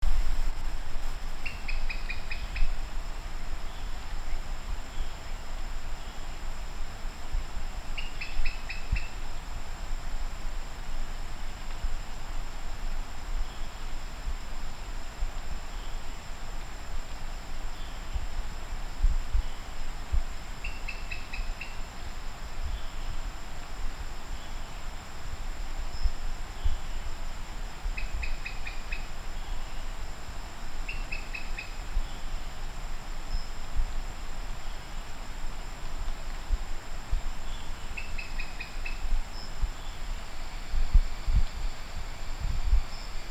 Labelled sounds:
Long-crested Pygmy Tyrant (Lophotriccus eulophotes)
- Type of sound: song
- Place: Ramal Seringal Cachoeira, Xapuri, Acre, Brazil
- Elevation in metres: 260
- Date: 2013-06-25 07:30